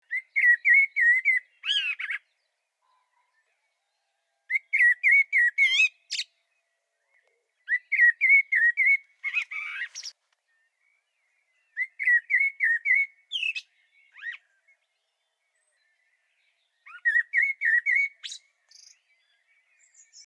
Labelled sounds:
Common Blackbird (Turdus merula)
- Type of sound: song
- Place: Forest Heath District (near Lakenheath), Suffolk, England, United Kingdom
- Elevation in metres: 0
- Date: 2016-05-04 04:30